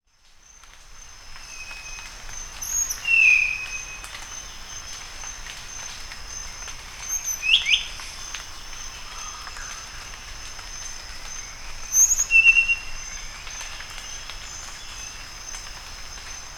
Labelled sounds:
Sunda Blue Flycatcher (Cyornis caerulatus)
- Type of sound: song
- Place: Danum Valley, Sabah, Borneo, Malaysia
- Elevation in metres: 300